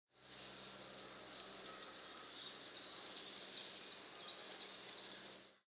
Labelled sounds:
Willow Tit (Poecile montanus)
- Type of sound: call
- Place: De Biesbosch, Noord-Brabant, Netherlands
- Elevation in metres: 0
- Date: 2017-03-25 11:00